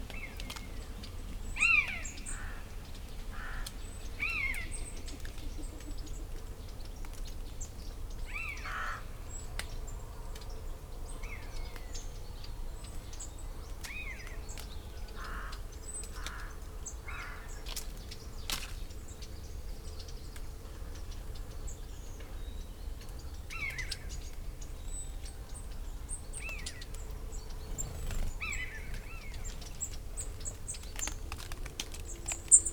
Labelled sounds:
Common Buzzard (Buteo buteo)